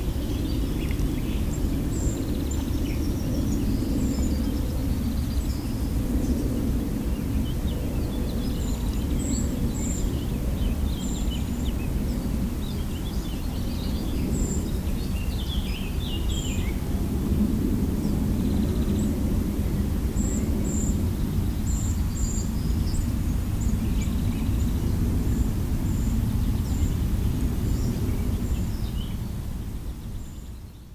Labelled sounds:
Short-toed Treecreeper (Certhia brachydactyla)